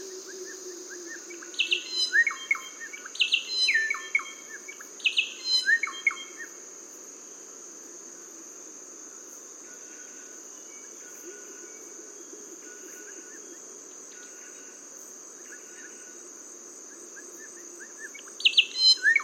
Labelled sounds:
Spangled Drongo (Dicrurus bracteatus)
- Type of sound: song
- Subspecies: morotensis
- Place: Primary hill forest, East Morotai, Morotai Island, North Maluku, Indonesia
- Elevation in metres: 450
- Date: 2017-07-13 08:00